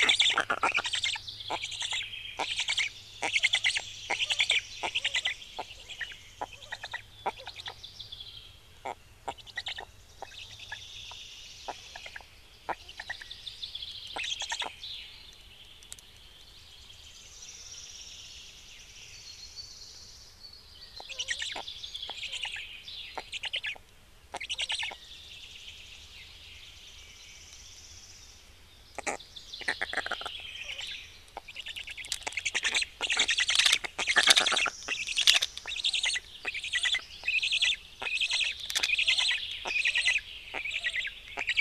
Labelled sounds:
Black Stork (Ciconia nigra)